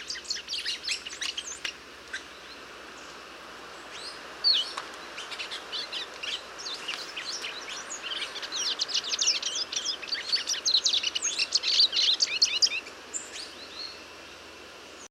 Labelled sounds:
Variable Seedeater (Sporophila corvina)
- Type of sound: song